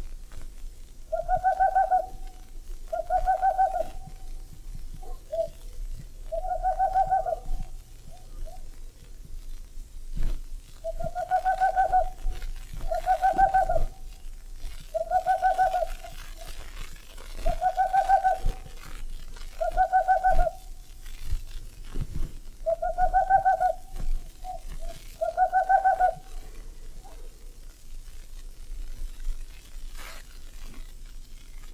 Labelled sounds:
Boreal Owl (Aegolius funereus)
- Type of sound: song